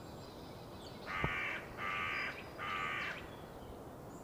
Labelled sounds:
Carrion Crow (Corvus corone)
- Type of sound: flight call
- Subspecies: corone
- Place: Hondenbos (near Bilthoven), De Bilt, Utrecht, Netherlands
- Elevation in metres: 0
- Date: 2020-05-07 09:10